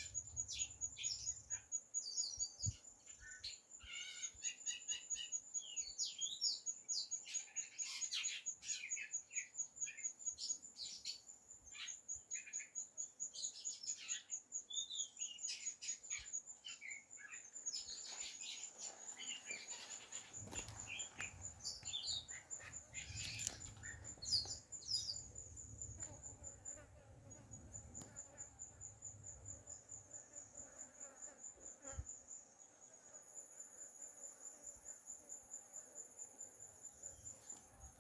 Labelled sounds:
Mocking Cliff Chat (Thamnolaea cinnamomeiventris)